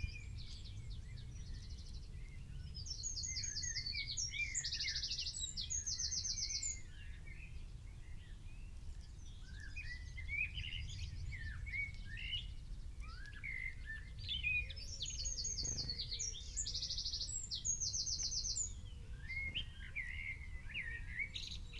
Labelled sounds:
Common Blackbird (Turdus merula)